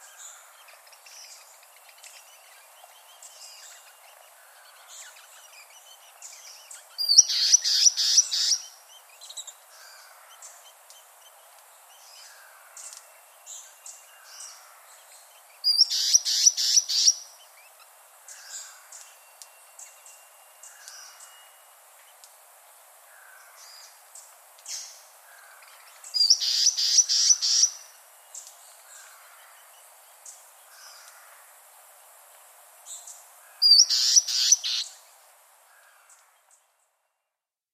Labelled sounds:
Rufous-tailed Antbird (Drymophila genei)
- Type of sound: song